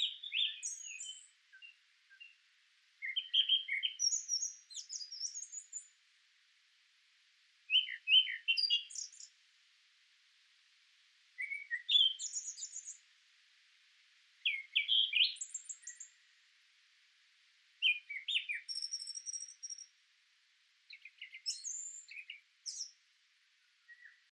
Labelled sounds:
Japanese Thrush (Turdus cardis)
- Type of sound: song